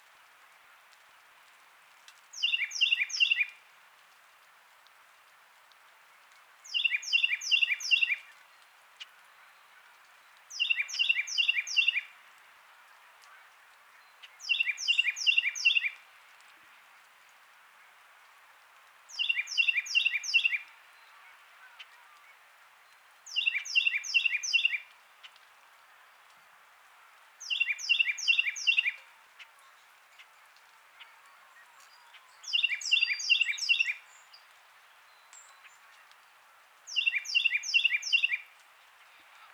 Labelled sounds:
Carolina Wren (Thryothorus ludovicianus)
- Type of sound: song